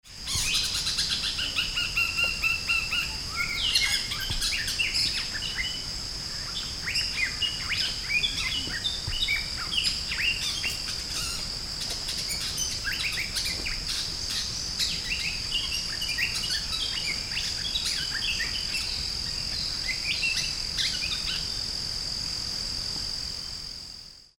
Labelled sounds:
Drongo Fantail (Chaetorhynchus papuensis)
- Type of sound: call, song
- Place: Carrington Headwaters, Western Province, Papua New Guinea
- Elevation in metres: 950
- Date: 2008-02-21 10:15